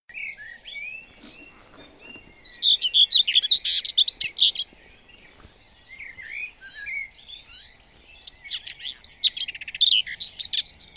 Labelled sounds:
Common Whitethroat (Curruca communis)
- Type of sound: imitation, song, mimicry/imitation
- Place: Sandemar, Sweden
- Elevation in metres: 10
- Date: 2017-06-22 07:00